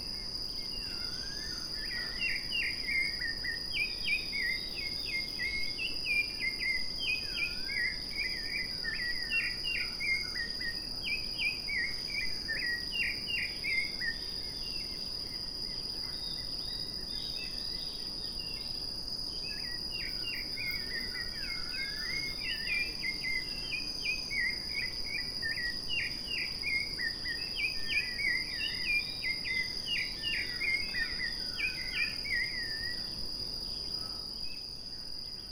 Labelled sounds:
Rufous-bellied Thrush (Turdus rufiventris)
- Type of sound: song